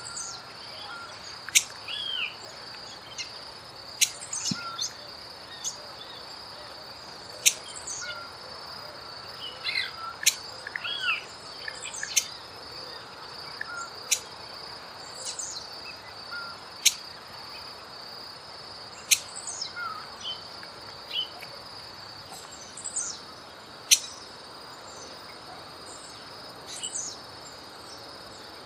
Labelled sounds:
Black-faced Tanager (Schistochlamys melanopis)
- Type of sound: alarm call
- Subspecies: olivina
- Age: adult
- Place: Setor Samambaia, mata seca, perto da UFG-Agronomia, Goiânia-Goiás, Brazil
- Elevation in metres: 750
- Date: 2020-05-02 7:45